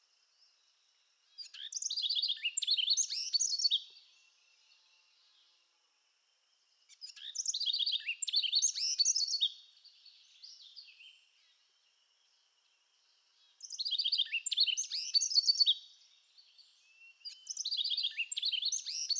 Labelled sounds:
House Wren (Troglodytes aedon)
- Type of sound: song